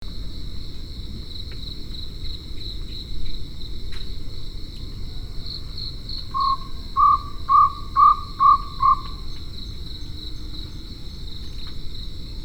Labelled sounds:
Jungle Owlet (Glaucidium radiatum)
- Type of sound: call
- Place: Pilerne, Goa, India
- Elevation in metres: 50
- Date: 2013-11-20 06:00